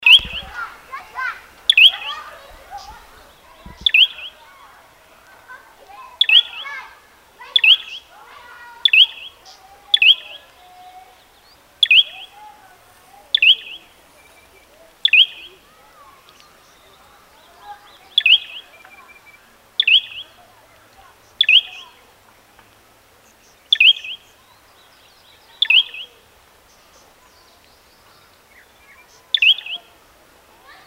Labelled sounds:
Singing Cisticola (Cisticola cantans)
- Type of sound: song
- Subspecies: adamauae
- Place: Njotin agricultural fields 3, Njotin, Cameroon
- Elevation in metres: 2300
- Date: 2012-04-05